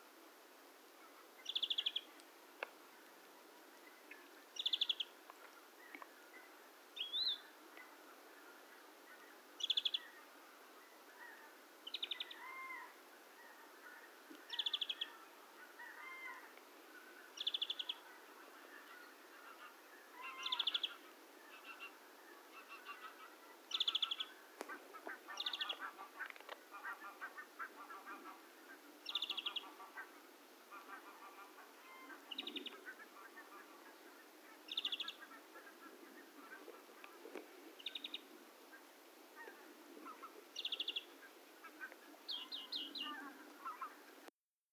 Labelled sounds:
European Greenfinch (Chloris chloris)
- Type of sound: call